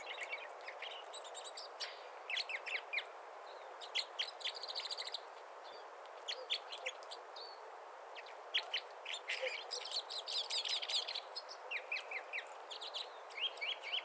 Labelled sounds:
Two-barred Crossbill (Loxia leucoptera)
- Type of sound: song